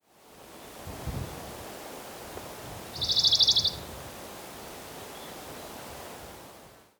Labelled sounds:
Western Bonelli's Warbler (Phylloscopus bonelli)
- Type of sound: song
- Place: Hoya de Huesca/Plana de Uesca (near Agüero), Huesca, Aragón, Spain
- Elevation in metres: 650
- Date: 2021-04-07 14:30